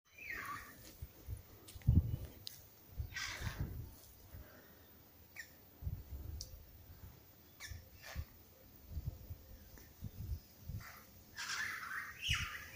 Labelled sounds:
Satin Bowerbird (Ptilonorhynchus violaceus)
- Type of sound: call, song
- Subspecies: violaceus
- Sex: male
- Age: juvenile
- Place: Faulconbridge, Blue Mountains City Council, New South Wales, Australia
- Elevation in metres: 480
- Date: 2018-09-12 14:30